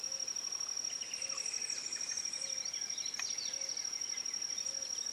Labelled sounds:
Straight-billed Woodcreeper (Dendroplex picus)
- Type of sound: song
- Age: adult
- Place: Cidelândia, Reserva da Suzano, Maranhão: BR, Brazil
- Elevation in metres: 320
- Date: 2022-12-03 9:26
- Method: in the hand